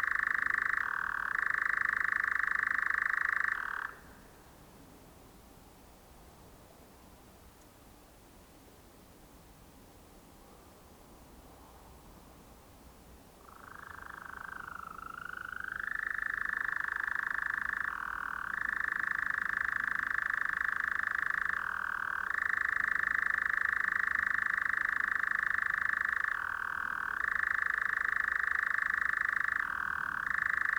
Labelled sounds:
European Nightjar (Caprimulgus europaeus)